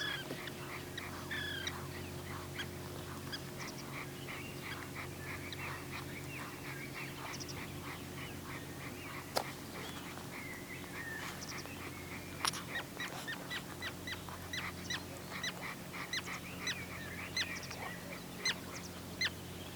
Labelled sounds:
Common Tern (Sterna hirundo)